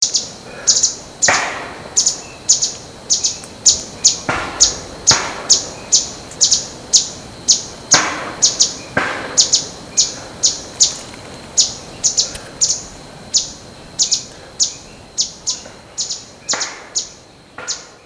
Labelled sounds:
Grey-headed Canary-flycatcher (Culicicapa ceylonensis)
- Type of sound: call
- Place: Putao, Kachin, Myanmar
- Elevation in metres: 950
- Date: 2014-11-27 09:00